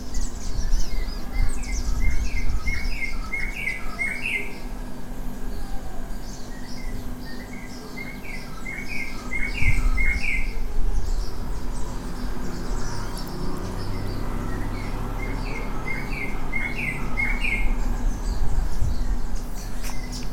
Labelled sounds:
White-browed Robin-Chat (Cossypha heuglini)
- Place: Dar es Salaam, Kinondoni, Dar es Salam, Tanzania
- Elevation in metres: 10
- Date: 2020-01-08 17:00
- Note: in a garden of compound in Peninsula